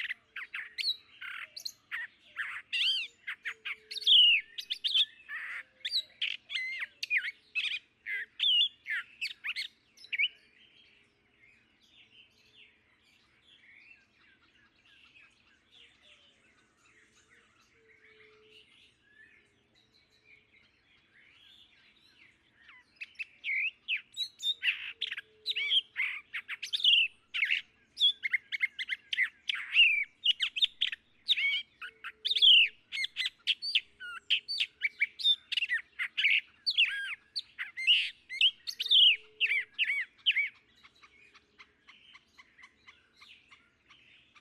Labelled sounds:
Long-billed Thrasher (Toxostoma longirostre)
- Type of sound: song